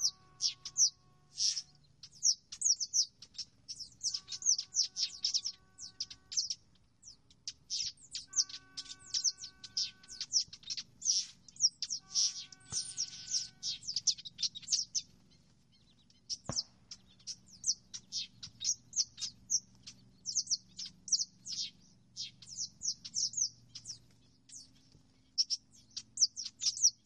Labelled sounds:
Black-headed Weaver (Ploceus melanocephalus)